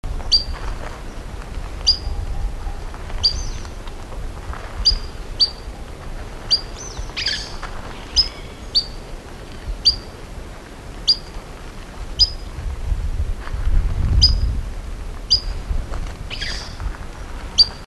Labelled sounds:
Solitary Sandpiper (Tringa solitaria)
- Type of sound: call
- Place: Brazil Curaçá, Bahia, Brazil
- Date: 1997-06-01